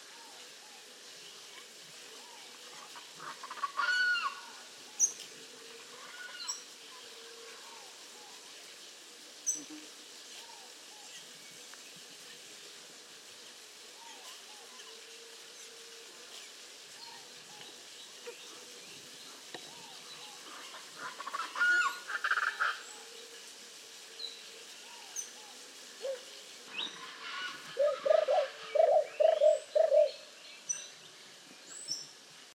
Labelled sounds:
Russet-crowned Motmot (Momotus mexicanus)
- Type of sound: call